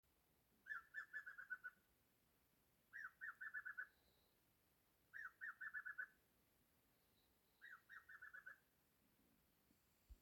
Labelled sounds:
Pale Chanting Goshawk (Melierax canorus)
- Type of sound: dawn song
- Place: Namaqualand, Namakwa District Municipality, Northern Cape, South Africa
- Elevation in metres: 500
- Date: 2023-04-30 07:15
- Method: in the hand
- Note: Sounds like Fiery-Necked Nightjar, but variation